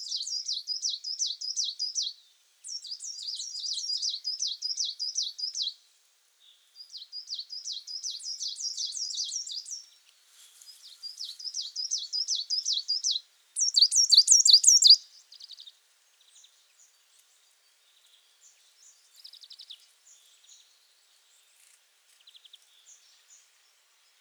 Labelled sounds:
Coal Tit (Periparus ater)
- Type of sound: song